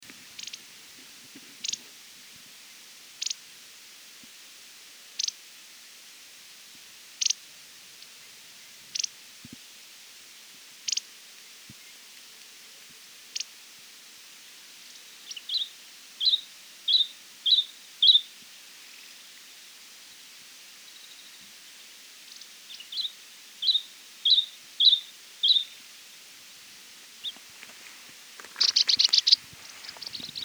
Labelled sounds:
Long-billed Crombec (Sylvietta rufescens)
- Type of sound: call, song
- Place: Kagga Kamma PNR, Western Cape, South Africa
- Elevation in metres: 1100
- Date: 2017-09-28 18:00
- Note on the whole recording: A long sequence of at least two pairs of crombecs interacting in low, dry karroid bush. A composite with multiple cuts